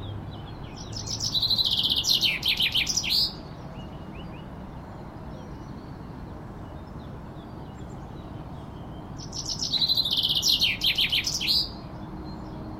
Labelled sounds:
Common Chaffinch (Fringilla coelebs)
- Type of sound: song